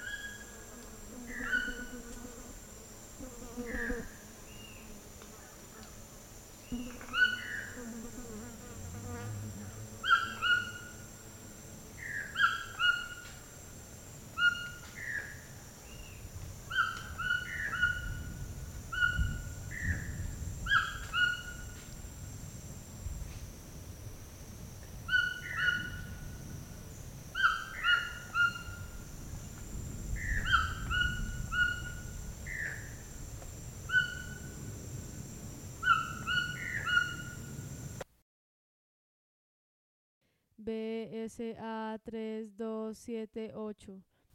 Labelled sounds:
White-throated Toucan (Ramphastos tucanus)
- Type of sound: song